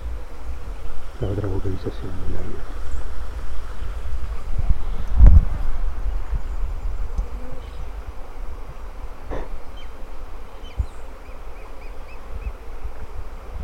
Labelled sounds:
Black-and-white Hawk-Eagle (Spizaetus melanoleucus)
- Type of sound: call